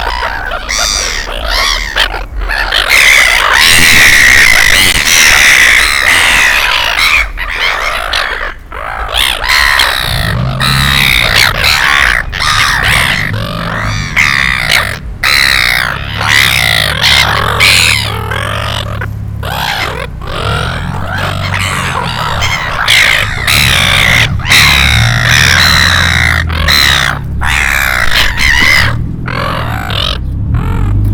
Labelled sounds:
Silver Gull (Chroicocephalus novaehollandiae)
- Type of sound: call